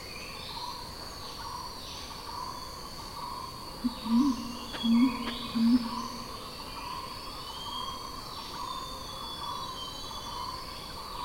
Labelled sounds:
Mountain Peacock-Pheasant (Polyplectron inopinatum)
- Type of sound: call